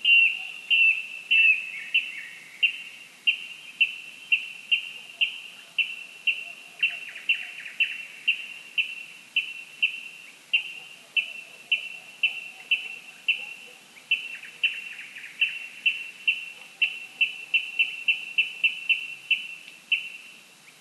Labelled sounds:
Water Rail (Rallus aquaticus)
- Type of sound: song